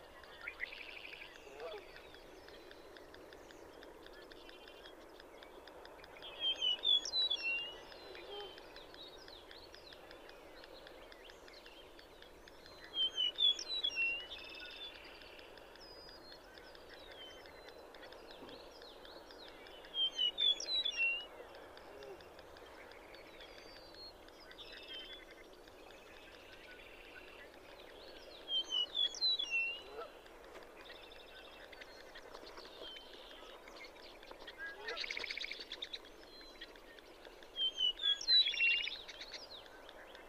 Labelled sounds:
Yellow Rail (Coturnicops noveboracensis)
- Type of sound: song